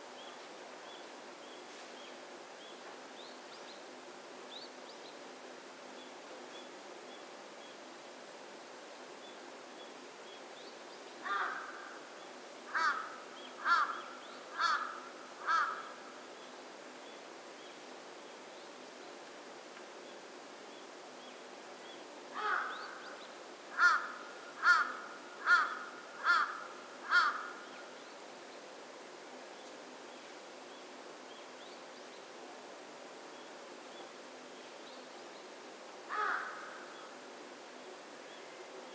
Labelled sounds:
Large-billed Crow (Corvus macrorhynchos)